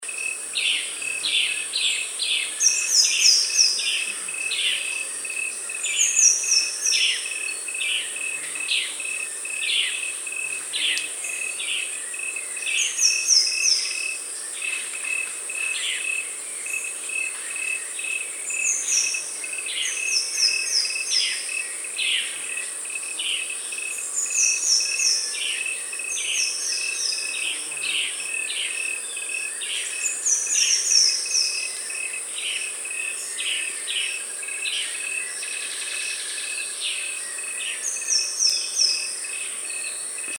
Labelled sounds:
Three-striped Flycatcher (Conopias trivirgatus)
- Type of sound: call
- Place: Caxiuanã Scientific Station, Brazil
- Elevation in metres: 30
- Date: 2005-11-06 16:24